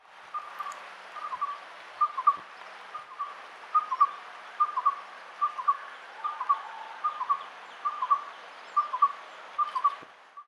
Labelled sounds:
Moustached Barbet (Psilopogon incognitus)
- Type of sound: song
- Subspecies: eurous
- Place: Naka - Blue Lagoon 1, Vang Vieng, Vientiane Province, Laos
- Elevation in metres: 260
- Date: 2023-02-19 16:00